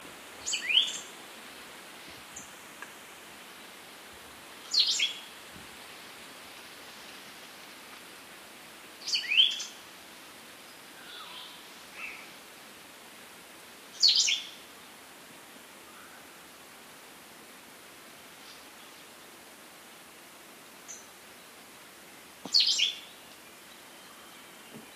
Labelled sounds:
Buff-banded Thicketbird (Cincloramphus bivittatus)
- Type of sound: song
- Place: Triloka, Baucau, East Timor
- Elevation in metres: 700
- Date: 2006-10-31 10:00
- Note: In a small 2 km2 patch of Evergreen forest on Baucau plateau